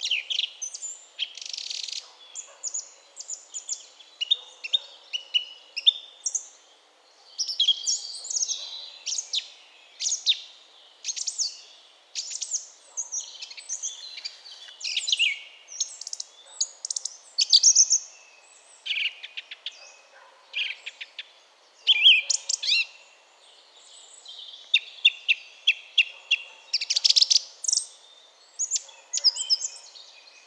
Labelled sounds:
Song Thrush (Turdus philomelos)
- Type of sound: song